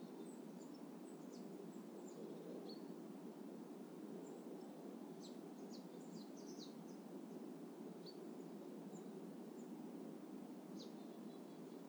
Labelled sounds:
Marsh Tit (Poecile palustris)
- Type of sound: call